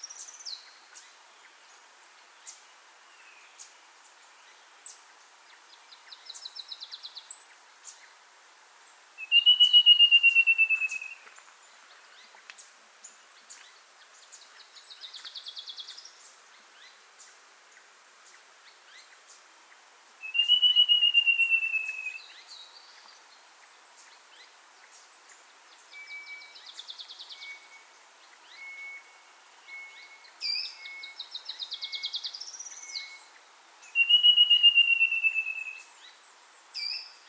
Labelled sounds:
Slaty-crowned Antpitta (Grallaricula nana)
- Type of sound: song